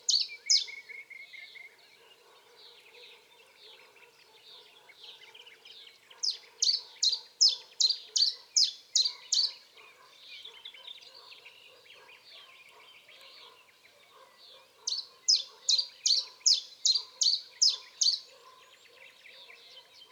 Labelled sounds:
Common Chiffchaff (Phylloscopus collybita)
- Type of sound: song